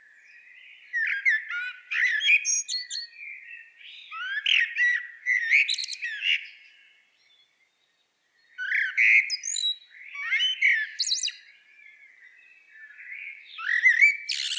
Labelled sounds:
Common Blackbird (Turdus merula)
- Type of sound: dawn song